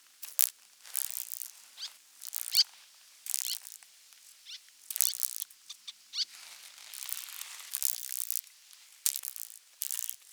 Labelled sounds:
Calephorus compressicornis
- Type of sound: flight song
- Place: Arrondissement d'Istres (near Saint-Chamas), Bouches-du-Rhone, Provence-Alpes-Côte d'Azur, France
- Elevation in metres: 0
- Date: 2022-07-28 17:00